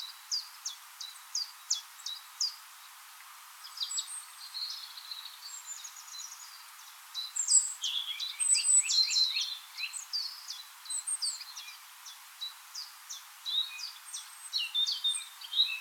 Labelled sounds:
European Robin (Erithacus rubecula)
- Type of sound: song